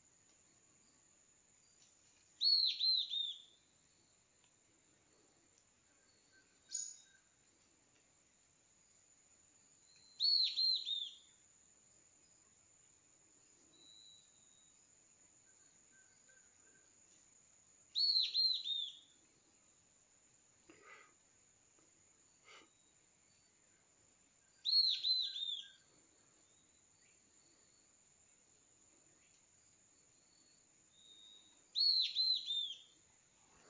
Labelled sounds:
Euler's Flycatcher (Lathrotriccus euleri)
- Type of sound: song